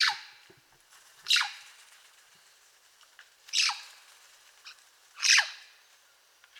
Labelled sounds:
White-throated Magpie-Jay (Calocitta formosa)
- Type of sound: call
- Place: Barra Copalita, Santa María Huatulco, Oaxaca, Mexico
- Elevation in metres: 110
- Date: 2021-12-01 07:30